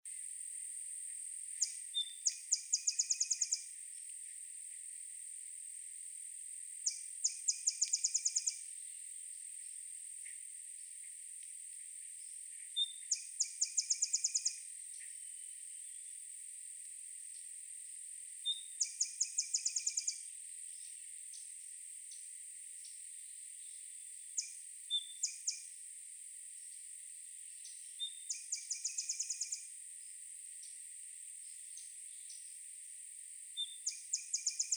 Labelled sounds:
Rufous-winged Sparrow (Peucaea carpalis)
- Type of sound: song
- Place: San Bernardino National Wildlife Refuge, Cochise County, Arizona, United States
- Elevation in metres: 1100
- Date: 2010-09-02 09:19